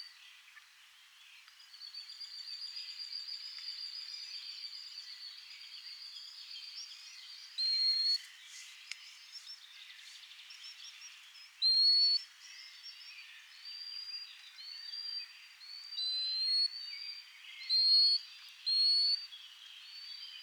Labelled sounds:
Common Sandpiper (Actitis hypoleucos)